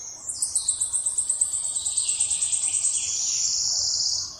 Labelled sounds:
Wood Warbler (Phylloscopus sibilatrix)
- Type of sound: song
- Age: adult
- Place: Böblingen (near Leonberg), Stuttgart, Baden-Württemberg, Germany
- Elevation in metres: 480
- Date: 2022-05-15 13:35
- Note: bird was flying around and clearly visible